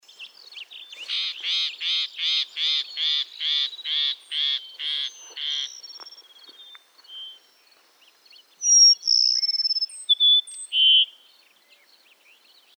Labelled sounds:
Loggerhead Shrike (Lanius ludovicianus)
- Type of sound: call
- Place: Rodeo, Hidalgo County, New Mexico, United States
- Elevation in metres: 1200
- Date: 2014-08-01 07:19